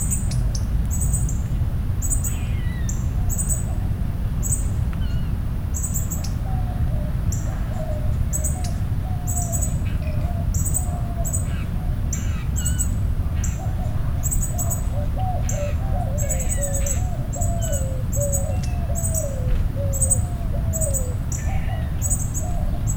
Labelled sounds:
Northern Cardinal (Cardinalis cardinalis)